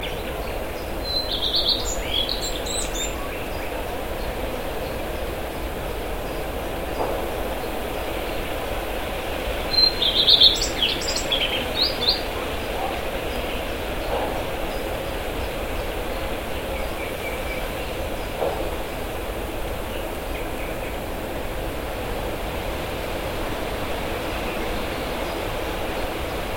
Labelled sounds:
Common Redstart (Phoenicurus phoenicurus)
- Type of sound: song
- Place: Oostduinen, Meijendel, Den Haag, Netherlands
- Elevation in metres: 0
- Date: 2011-04-25 15:00
- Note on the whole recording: 8m up in a tree. seen well